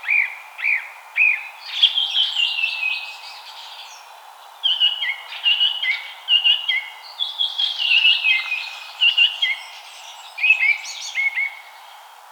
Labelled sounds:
Song Thrush (Turdus philomelos)
- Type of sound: song